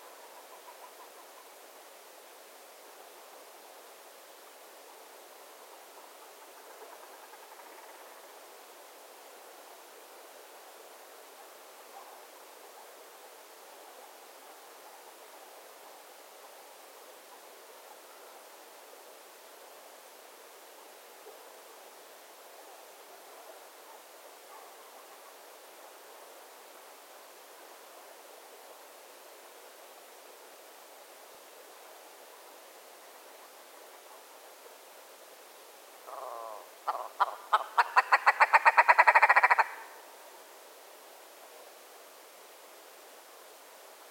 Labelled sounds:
Willow Ptarmigan (Lagopus lagopus)
- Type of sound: song